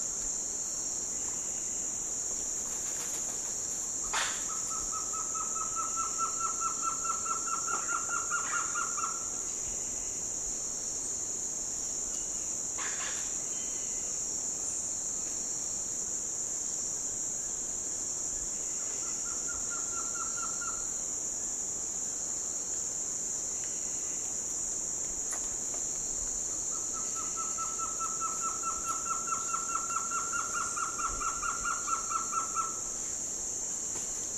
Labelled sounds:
Blue-crowned Trogon (Trogon curucui)
- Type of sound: song